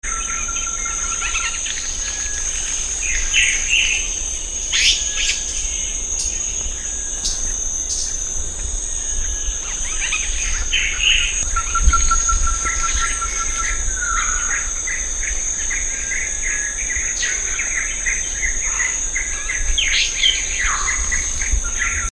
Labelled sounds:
Blue-billed Malimbe (Malimbus nitens)
- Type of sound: call, song
- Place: Korup National Park, Cameroon
- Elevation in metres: 100
- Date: 2012-03-29
- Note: Two birds in a flowering tree. Read an interesting article in 'Malimbus: Journal of West African Ornithology' by Vladimir Dinets about how they nest in trees next to forest pools that are inhabited by Dwarf Crocodiles and they remain in the area after breeding. Wish I'd read that before I went. Sadly though this gives poachers an idea where the crocodiles are